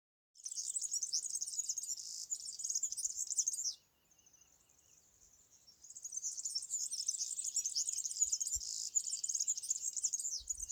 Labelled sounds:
European Serin (Serinus serinus)
- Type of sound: call, song
- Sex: male
- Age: adult
- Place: Casali del Manco, Province of Cosenza, Calabria, Italy
- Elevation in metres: 1400
- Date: 2022-05-11 11:54